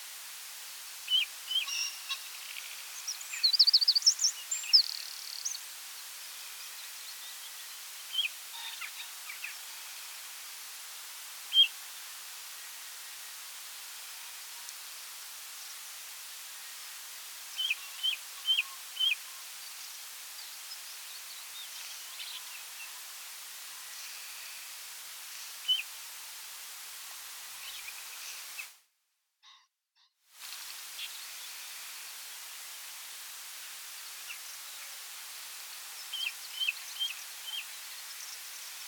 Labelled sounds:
Ring Ouzel (Turdus torquatus)
- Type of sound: song
- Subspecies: torquatus
- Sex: male
- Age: adult
- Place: Hambleton District (near Chop Gate), North Yorkshire, England, United Kingdom
- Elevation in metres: 380
- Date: 2017-04-19 06:30
- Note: This bird is singing the Type 1 (homologous) simple song that is typical of the dialect associated with Ring Ouzels that breed along the western edge of the Cleveland Hills. Recording by Chris Tyas